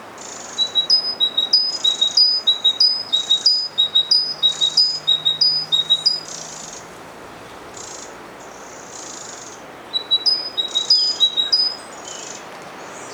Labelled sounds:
Great Tit (Parus major)
- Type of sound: song
- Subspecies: newtoni
- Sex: male
- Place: Holy Vale, St Mary's, Isles of Scilly, England, United Kingdom
- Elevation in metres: 10
- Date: 2013-02-03 13:56